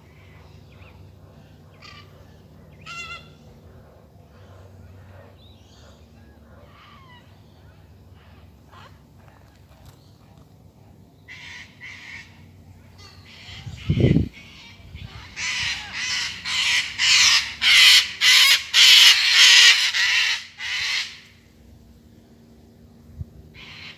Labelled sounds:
Sulphur-crested Cockatoo (Cacatua galerita)
- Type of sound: call